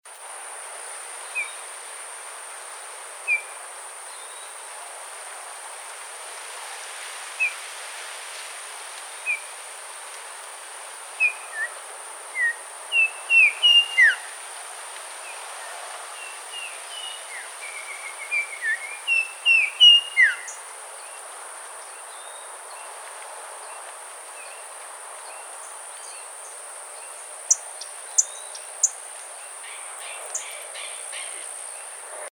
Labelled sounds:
Altamira Oriole (Icterus gularis)
- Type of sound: call, song
- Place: Santa Ana NWR, Texas, United States
- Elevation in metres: 30
- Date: 2016-02-02 14:00
- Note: Natural sub-song and calls, with another in the background giving full song strophe, from a bird about 15m up in canopy of a taller tree beside Willow Lake. At end, it flew towards the other bird, giving the 'kerrik' call